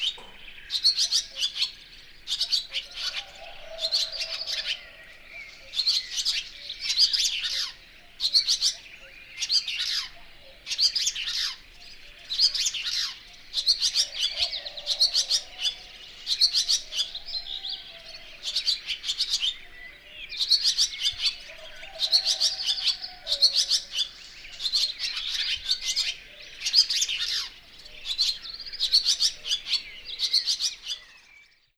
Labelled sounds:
Barn Swallow (Hirundo rustica)
- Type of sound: song